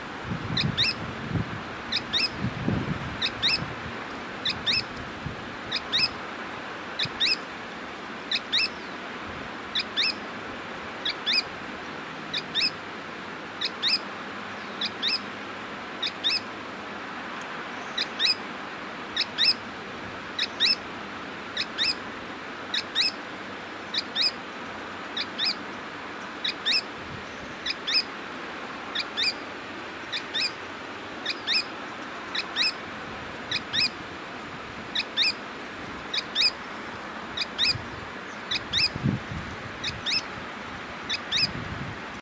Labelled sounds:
Azara's Spinetail (Synallaxis azarae)